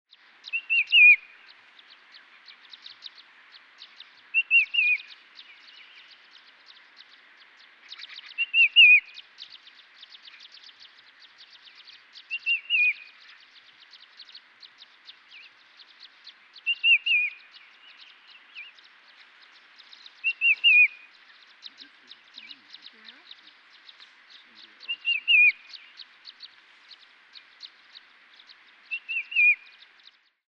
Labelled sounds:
Elliot's Laughingthrush (Trochalopteron elliotii)
- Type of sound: song
- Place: Kanda Shan pass, Nangqian, Qinghai, China
- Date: 2019-07-13 11:00